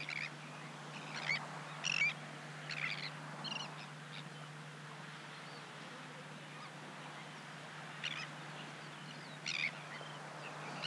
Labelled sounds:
Sandwich Tern (Thalasseus sandvicensis)
- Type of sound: flight call